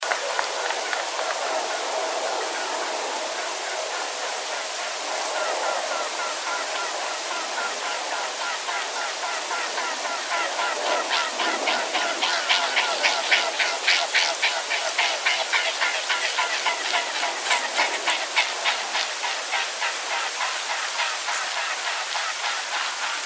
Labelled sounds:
Mute Swan (Cygnus olor)
- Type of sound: wing beats
- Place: Jamaica Bay Wildlife Refuge, Queens, New York, United States
- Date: 2013-12-28 13:30
- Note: Two birds took off and flew past. Loud jet in background